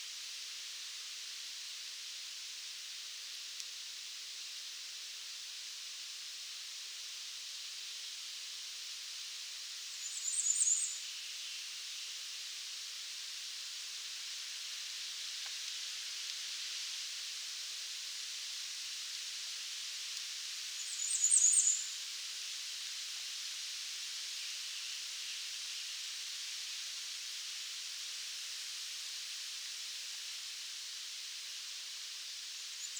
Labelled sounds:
Bay-breasted Warbler (Setophaga castanea)
- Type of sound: song